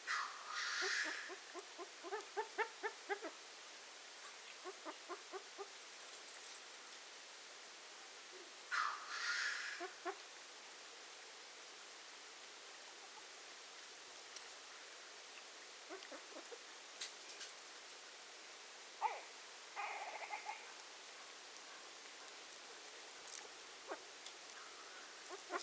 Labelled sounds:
Black Grouse (Lyrurus tetrix)